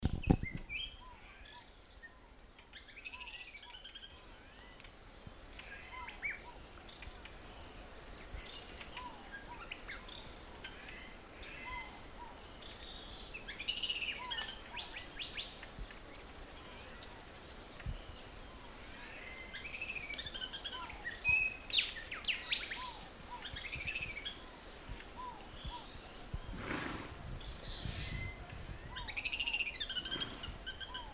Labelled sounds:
Thick-billed Kingbird (Tyrannus crassirostris)
- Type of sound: call
- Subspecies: pompalis
- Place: Lo de Marcos, Bahía de Banderas, Nayarit, Mexico
- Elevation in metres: 10
- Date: 2015-10-12 09:00